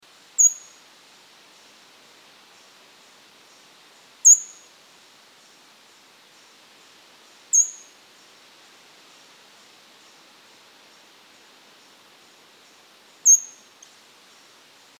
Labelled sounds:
Yellowish Flycatcher (Empidonax flavescens)
- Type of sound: call
- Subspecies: flavescens
- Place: Crandell Reserve, Monteverde, Puntarenas, Costa Rica
- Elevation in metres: 1500
- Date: 2019-02-15